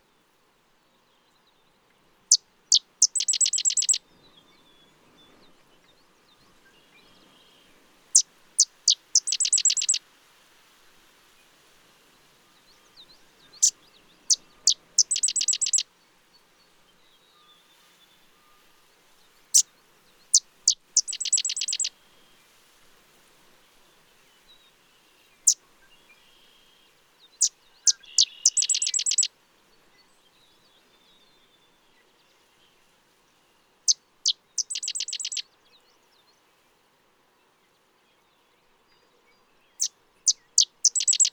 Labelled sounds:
Sedge Wren (Cistothorus stellaris)